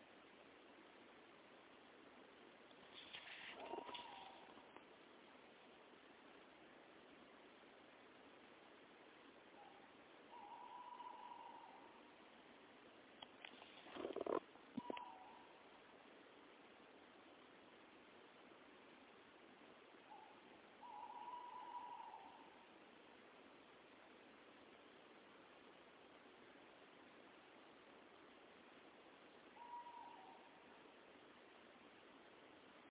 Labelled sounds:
Tawny Owl (Strix aluco)
- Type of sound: call